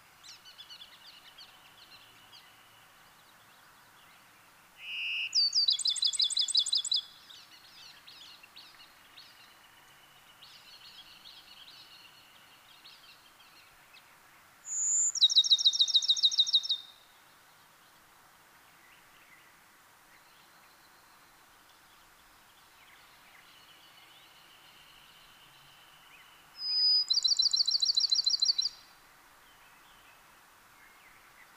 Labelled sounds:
Bachman's Sparrow (Peucaea aestivalis)
- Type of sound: song